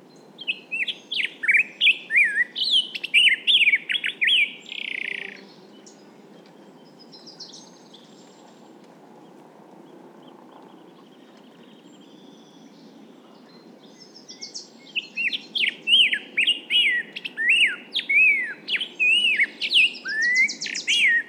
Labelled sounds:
Black-headed Grosbeak (Pheucticus melanocephalus)
- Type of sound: song